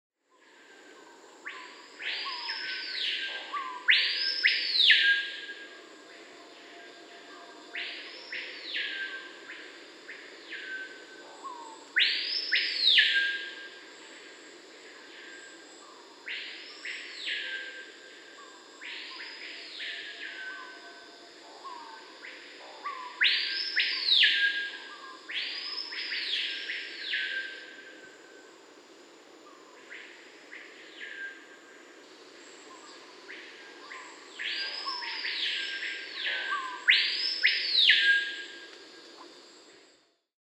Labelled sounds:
Screaming Piha (Lipaugus vociferans)
- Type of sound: song
- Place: Mozeskreek area, W Suriname, Suriname
- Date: 2010-03-14